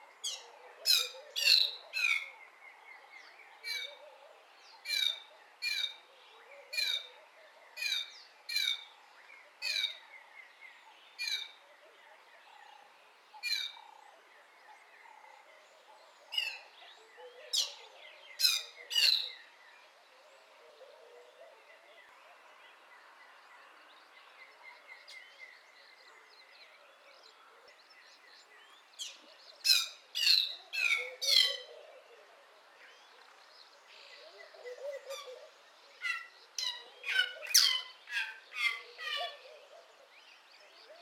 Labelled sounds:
Lesser Striped Swallow (Cecropis abyssinica)
- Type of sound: song